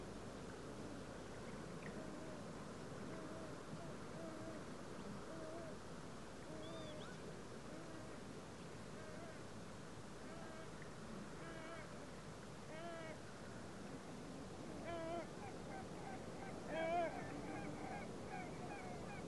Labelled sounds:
Great Black-backed Gull (Larus marinus)
- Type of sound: flight call
- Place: Barleycove, County Cork, Ireland
- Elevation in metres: 0
- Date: 2022-12-09 08:00